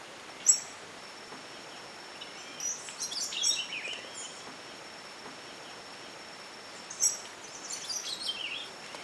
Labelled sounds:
Buff-throated Saltator (Saltator maximus)
- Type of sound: call, song
- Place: Monte Alegre, Comunidade Tinguizal Kalunga, Goiás, Brazil
- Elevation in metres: 460
- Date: 2023-03-26 6:44